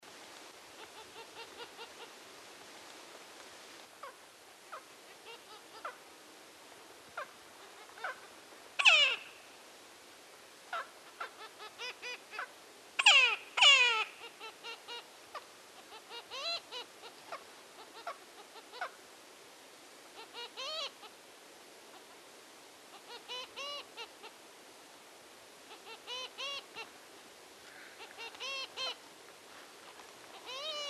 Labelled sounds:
Magellanic Woodpecker (Campephilus magellanicus)
- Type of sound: begging call, call, song
- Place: Parque Nacional Vicente Pérez Rosales, Puerto Varas, Llanquihue, Los Lagos, Chile
- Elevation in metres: 100
- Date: 2020-02-26 20:10
- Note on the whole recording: DCB 800-1